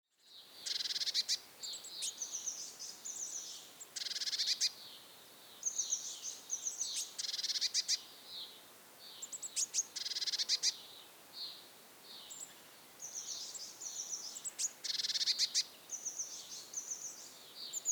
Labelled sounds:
Eurasian Blue Tit (Cyanistes caeruleus)
- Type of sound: call
- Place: Darkesh, Maneh Va Samalqan, North Khorasan Province, Iran
- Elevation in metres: 1700
- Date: 2022-04-30 15:45